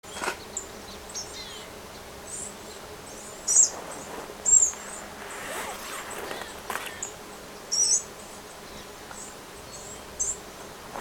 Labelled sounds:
Yellow-browed Warbler (Phylloscopus inornatus)
- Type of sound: begging call
- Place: Indigirskiy Natsional'nyy Nasleg, Momskiy Natsional'nyy Ulus, Respublika Sakha (Yakutiya), Russian Federation
- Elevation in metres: 190
- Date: 2018-07-14 13:00